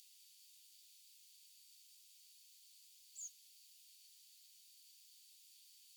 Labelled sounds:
Olive-backed Pipit (Anthus hodgsoni)
- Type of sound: flight call
- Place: Maresme (near El Masnou), Barcelona, Catalunya, Spain
- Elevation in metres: 40
- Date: 2022-09-29 06:07
- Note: It seems Anthus hodgsoni. No experience whith this sp. Recorded in a little village at 500m of sea shore. High pass filter of Audacity